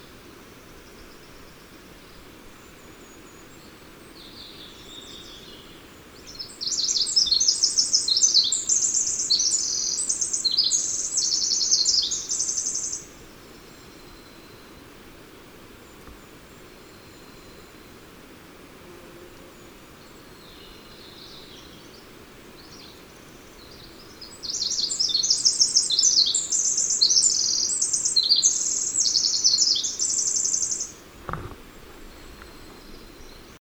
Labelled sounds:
Pacific Wren (Troglodytes pacificus)
- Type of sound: song